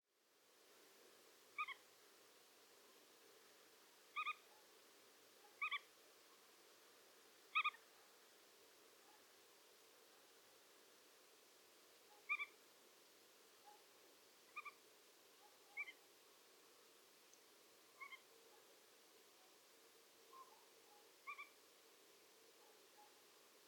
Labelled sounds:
Bar-tailed Godwit (Limosa lapponica)
- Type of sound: nocturnal flight call
- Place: Santa Coloma de Queralt, Catalunya, Spain
- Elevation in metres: 700
- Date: 2021-03-21 00:29